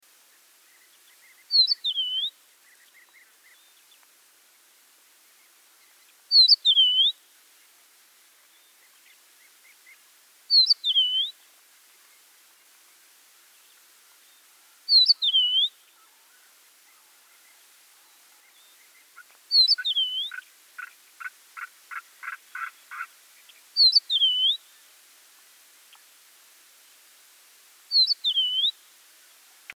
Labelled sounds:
Rufous-naped Lark (Mirafra africana)
- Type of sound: song
- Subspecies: transvaalensis
- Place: Faan Meintjes Nature Reserve (near Klerksdorp), Southern DC, North West, South Africa
- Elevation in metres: 1400
- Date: 2019-10-28 05:22